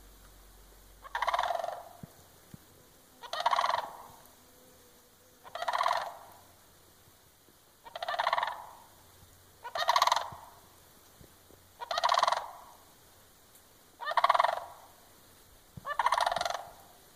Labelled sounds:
Sandhill Crane (Antigone canadensis)
- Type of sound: call
- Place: Silver City, Grant County, New Mexico, United States
- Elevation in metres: 1400
- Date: 2016-02-05 13:00